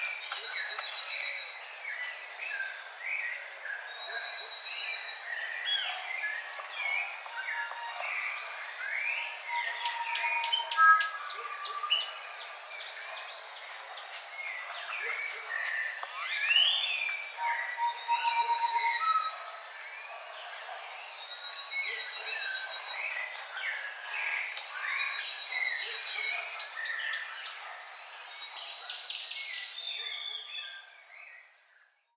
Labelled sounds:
White-eared Ground Sparrow (Melozone leucotis)
- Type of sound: song
- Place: Monteverde Cloudforest Reserve, Costa Rica
- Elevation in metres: 1500
- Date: 2022-04-21 06:30